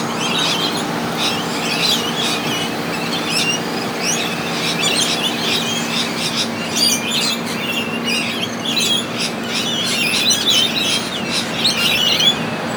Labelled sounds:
Rainbow Lorikeet (Trichoglossus moluccanus)
- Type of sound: call
- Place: Australia-, Australia
- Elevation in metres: 20
- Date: 2014-01-21 23:01
- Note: This recording is currently restricted. Explain this. iPhone recording. A flock of roosting Rainbow Lorikeets in Eucalypt trees at Perth Domestic Airport carpark. This is an eastern states species introduced to Western Australia